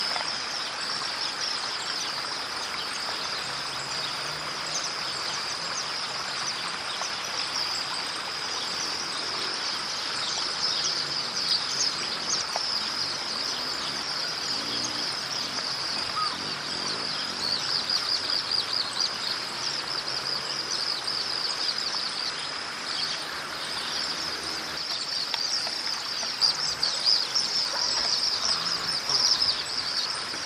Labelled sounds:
Grey-rumped Swift (Chaetura cinereiventris)
- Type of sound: song
- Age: adult
- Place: Joinville, Estrada do meio, Santa Catarina, Brazil
- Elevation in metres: 50
- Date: 2022-05-14 17:00
- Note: Um bando de centenas de andorinhões